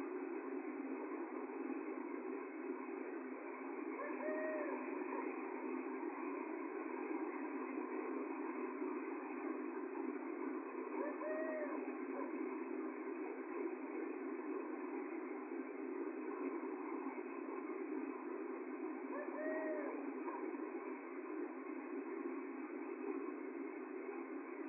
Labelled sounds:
Eurasian Collared Dove (Streptopelia decaocto)